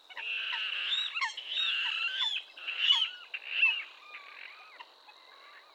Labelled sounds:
Water Rail (Rallus aquaticus)
- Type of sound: call
- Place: Observatoire de la Réserve Naturelle de l'Estuaire de la Seine (near Gonfreville-l'Orcher), Seine-Maritime, Normandie, France
- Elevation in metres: 10
- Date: 2022-04-25 21:30